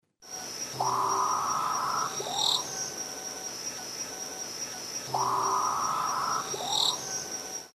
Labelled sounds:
Northern Potoo (Nyctibius jamaicensis)
- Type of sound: call
- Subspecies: mexicanus
- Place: Montibelli, Nicaragua
- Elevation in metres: 450
- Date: 2005-10-15 05:00
- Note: This individual has successfully raised at least 2 broods nearby. Same call is repeated. ID'd previously as griseus, pending update in data-base